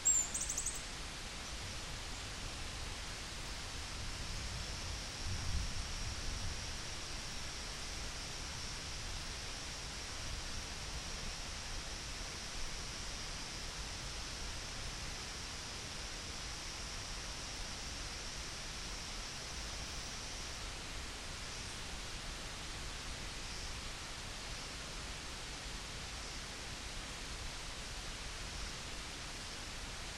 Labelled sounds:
Olive Finch (Arremon castaneiceps)
- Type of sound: song